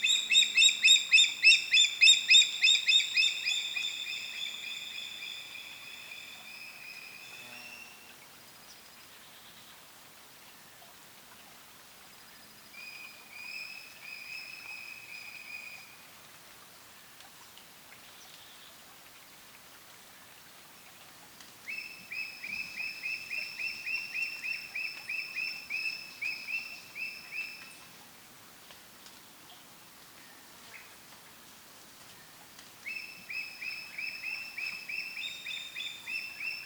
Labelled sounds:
Black Hawk-Eagle (Spizaetus tyrannus)